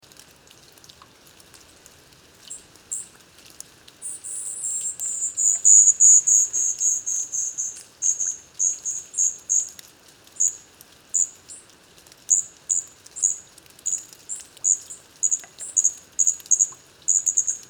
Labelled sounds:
Tasmanian Scrubwren (Sericornis humilis)
- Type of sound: call
- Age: adult
- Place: Cradle Mountain, Kentish Council, Tasmania, Australia
- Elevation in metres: 850
- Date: 2020-07-05 08:00
- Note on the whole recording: Raining. Alarm calls when a Collared Sparrowhawk flew over a small group of 2-3 birds